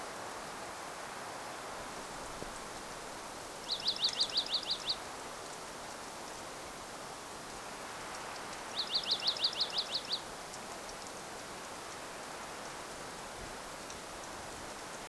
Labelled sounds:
Dark-eyed Junco (Junco hyemalis)
- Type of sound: song
- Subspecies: mearnsi
- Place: Kings Hill Area, Little Belts, Lewis and Clark National Forest, Cascade County, Montana, United States
- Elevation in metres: 2300
- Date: 2017-05-06 10:14